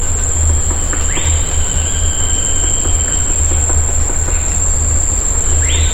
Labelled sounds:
Red-stained Woodpecker (Veniliornis affinis)
- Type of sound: song
- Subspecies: ruficeps
- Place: Bacia 81, Santarem, PA, Brazil
- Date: 2011-01-17